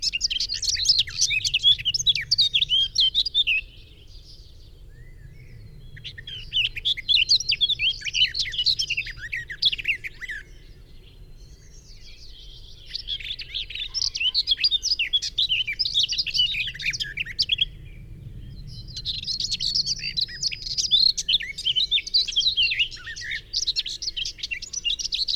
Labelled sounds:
Garden Warbler (Sylvia borin)
- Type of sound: song
- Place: Ryedale District (near West Lutton), North Yorkshire, England, United Kingdom
- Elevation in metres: 90
- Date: 2018-05-12 06:26